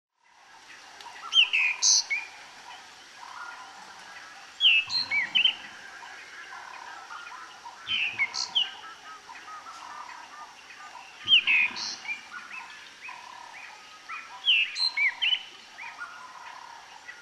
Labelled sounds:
Groundscraper Thrush (Turdus litsitsirupa)
- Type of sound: song
- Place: Mkushi farm region, Central province, Zambia
- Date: 2019-09-15 07:00